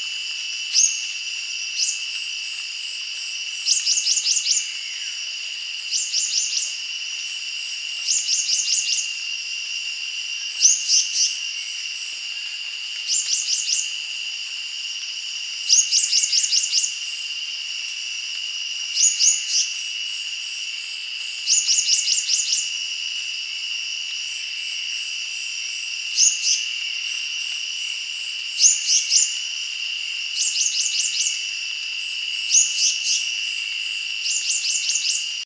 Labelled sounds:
Black-naped Monarch (Hypothymis azurea)
- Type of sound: song